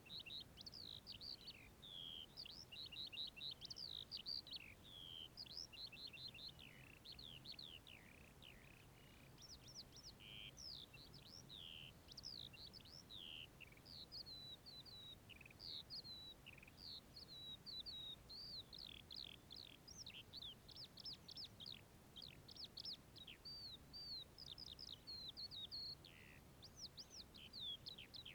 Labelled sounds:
Eurasian Skylark (Alauda arvensis)
- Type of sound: song